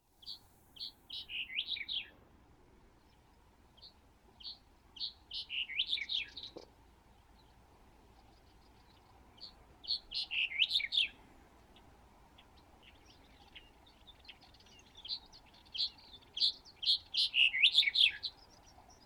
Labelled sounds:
Black-headed Bunting (Emberiza melanocephala)
- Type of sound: call, song
- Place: Jasenice, Općina Jasenice, Zadarska županija, Croatia
- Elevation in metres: 140
- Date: 2016-07-03 06:30
- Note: Bird calling on a mountain slope in the morning